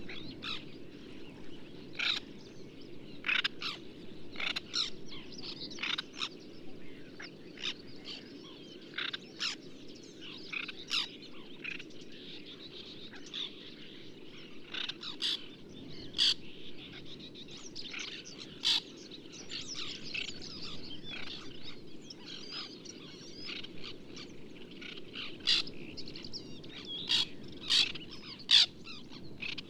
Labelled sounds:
White-winged Tern (Chlidonias leucopterus)
- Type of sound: flight call